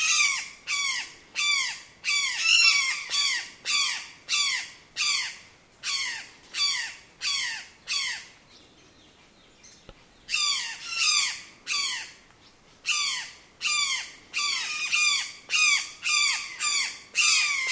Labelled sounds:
Brown Jay (Psilorhinus morio)
- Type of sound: call